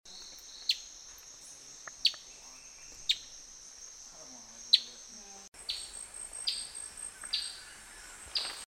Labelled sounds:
Kentucky Warbler (Geothlypis formosa)
- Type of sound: call
- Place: Pipeline Road, Colon, Panama
- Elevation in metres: 100
- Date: 2011-09-21